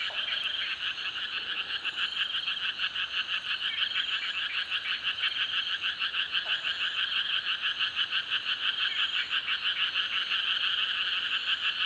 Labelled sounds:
Broad-palmed Frog (Litoria latopalmata)
- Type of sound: advertisement call